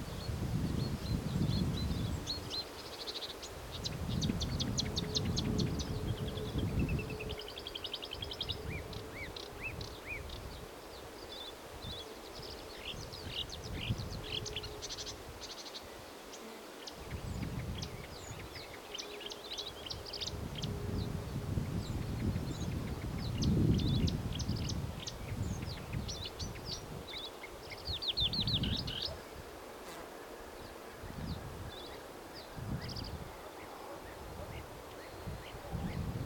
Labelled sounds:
Marsh Warbler (Acrocephalus palustris)
- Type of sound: song